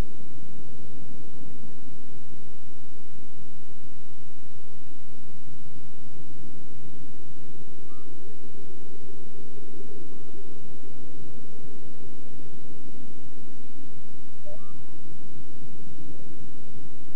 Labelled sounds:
Whooper Swan (Cygnus cygnus)
- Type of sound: call